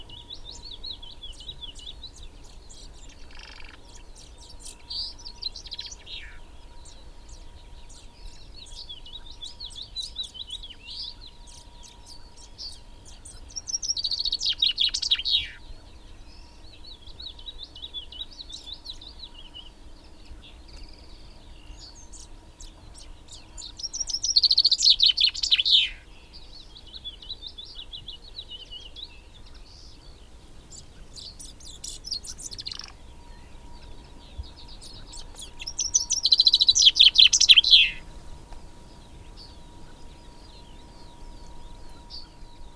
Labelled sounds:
Common Chaffinch (Fringilla coelebs)
- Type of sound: song
- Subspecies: coelebs
- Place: Ryedale District (near Weaverthorpe), North Yorkshire, England, United Kingdom
- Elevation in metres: 90
- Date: 2020-05-30 06:48